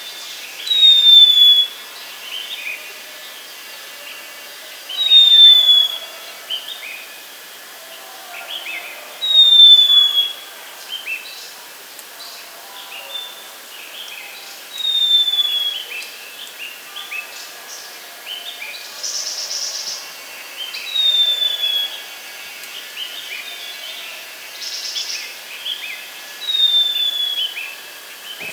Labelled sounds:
Eyebrowed Wren-Babbler (Napothera epilepidota)
- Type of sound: song
- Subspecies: delacouri
- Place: 银杉森林公园(Yinsan Forest Park), Laibin, Guangxi, China
- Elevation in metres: 1300
- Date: 2022-07-29 11:25
- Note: Zoom F1 +sgh6 recorded. same individual(probably) as in XC742698